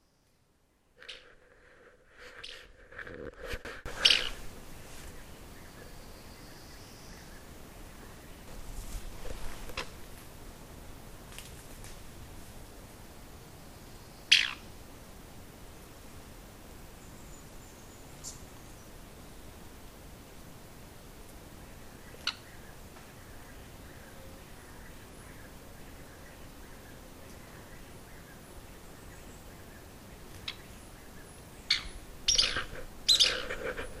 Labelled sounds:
Rufous-crowned Tody-Flycatcher (Poecilotriccus ruficeps)
- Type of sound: call
- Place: Yanayacu Biol. Stat., Cosanga, Provincia de Napo, Ecuador
- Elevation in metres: 2100
- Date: 2009-11-04 08:00